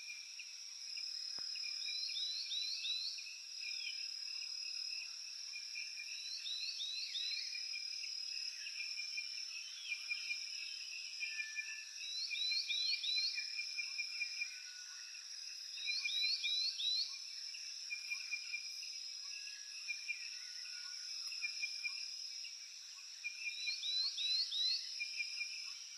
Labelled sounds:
Fraser's Rufous Thrush (Stizorhina fraseri)
- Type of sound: song